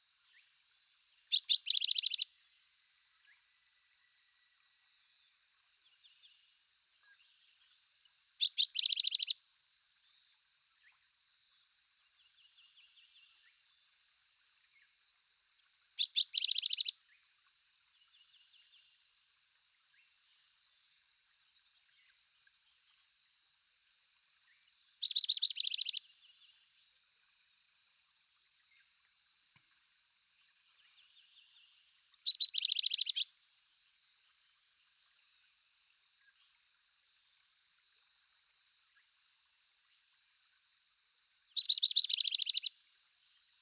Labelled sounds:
Oaxaca Sparrow (Aimophila notosticta)
- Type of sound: song